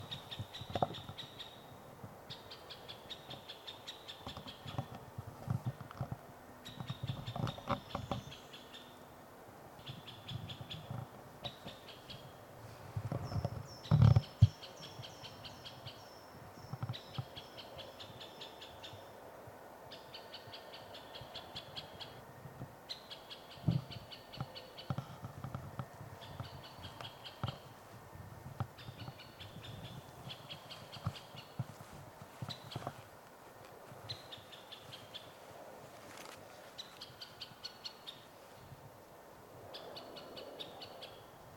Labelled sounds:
Middle Spotted Woodpecker (Dendrocoptes medius)
- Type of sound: call
- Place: Saint-Brice, Mayenne, Pays de la Loire, France
- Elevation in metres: 70
- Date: 2021-02-15 15:00